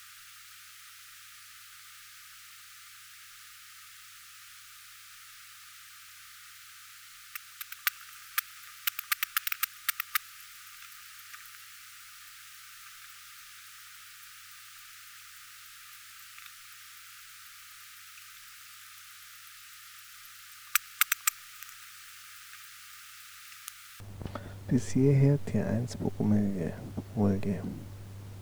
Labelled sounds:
Hvar Saw Bush-cricket (Barbitistes kaltenbachi)
- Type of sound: ? calling song